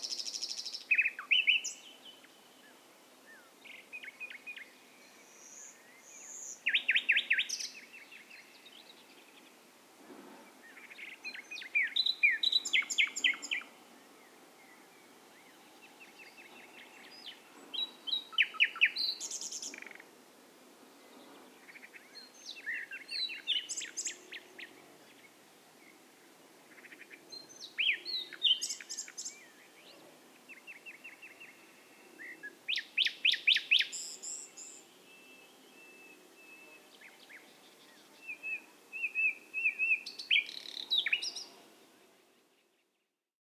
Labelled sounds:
Common Nightingale (Luscinia megarhynchos)
- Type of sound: song